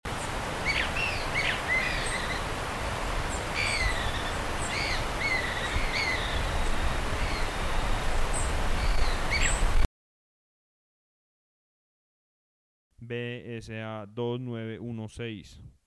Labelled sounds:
Rufous-crowned Elaenia (Elaenia ruficeps)
- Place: PNN Chiribiquete, cuñaré, Colombia
- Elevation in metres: 350
- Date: 2000-01-11